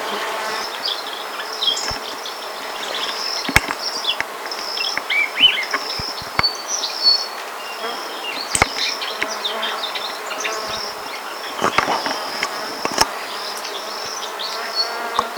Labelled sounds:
Forest Wagtail (Dendronanthus indicus)